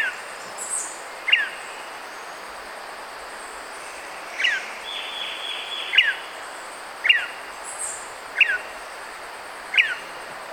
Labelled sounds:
Grey-breasted Wood Wren (Henicorhina leucophrys)